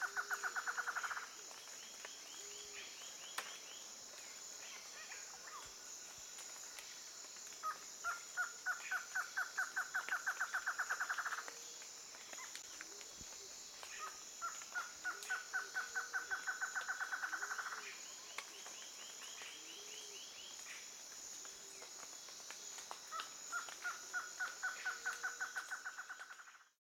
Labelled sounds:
Natterer's Slaty Antshrike (Thamnophilus stictocephalus)
- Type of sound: song